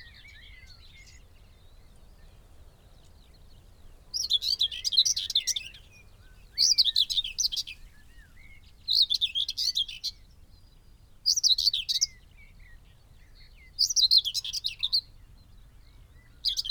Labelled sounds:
Common Whitethroat (Curruca communis)
- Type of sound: song